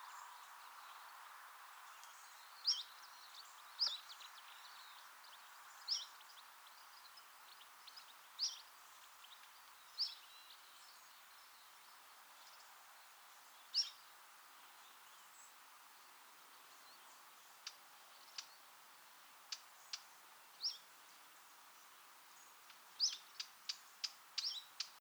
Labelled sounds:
Common Chiffchaff (Phylloscopus collybita)
- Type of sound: call